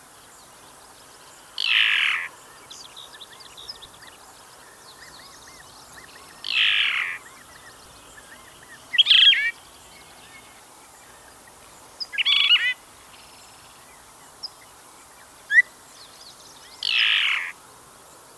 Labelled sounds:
Phainopepla (Phainopepla nitens)